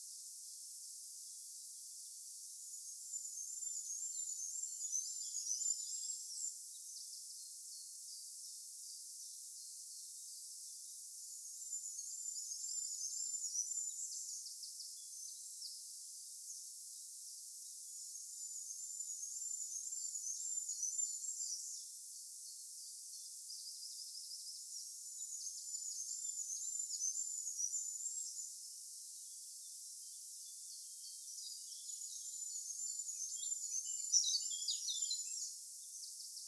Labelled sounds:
Goldcrest (Regulus regulus)
- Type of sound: song